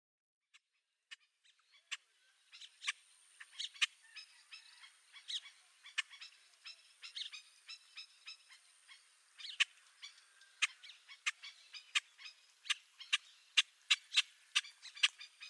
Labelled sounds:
Great-tailed Grackle (Quiscalus mexicanus)
- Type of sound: call
- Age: adult
- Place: Pesqueria Puerto Paloma, San Pedro Tapanatepec, Oaxaca, Mexico
- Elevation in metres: 0
- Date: 2013-08-09 14:30